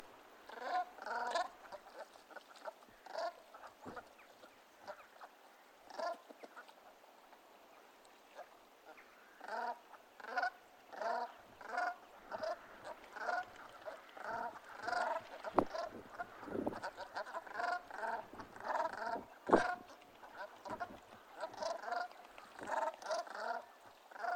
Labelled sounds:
Brant Goose (Branta bernicla)
- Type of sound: call
- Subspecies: hrota
- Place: Saltmills, Wexford, County Wexford, Ireland
- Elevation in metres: 10
- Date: 2021-11-08 14:30